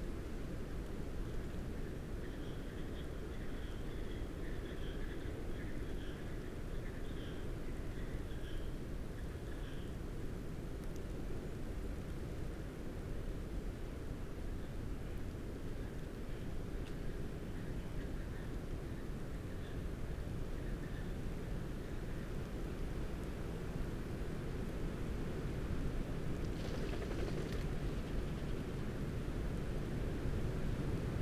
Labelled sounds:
Common Pheasant (Phasianus colchicus)